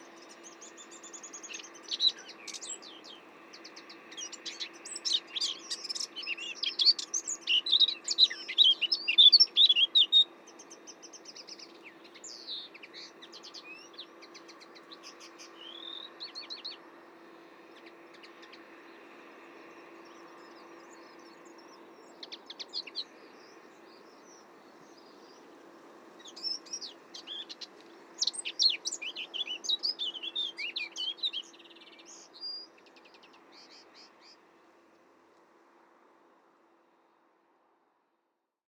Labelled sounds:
Eurasian Blackcap (Sylvia atricapilla)
- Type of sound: song